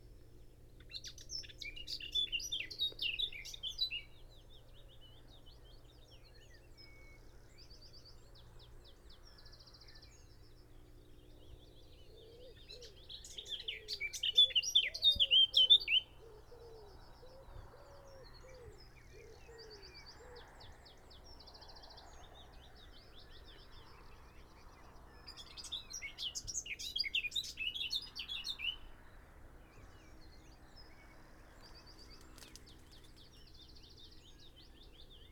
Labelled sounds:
Eurasian Blackcap (Sylvia atricapilla)
- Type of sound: song
- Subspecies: atricapilla
- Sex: male
- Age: adult
- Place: Ryedale District, (near West Lutton), North Yorkshire, England, United Kingdom
- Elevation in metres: 100
- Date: 2019-06-22 08:05